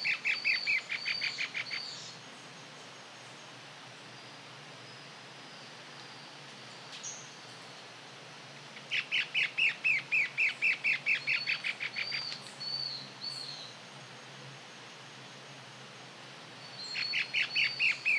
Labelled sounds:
Silvery-flanked Antwren (Myrmotherula luctuosa)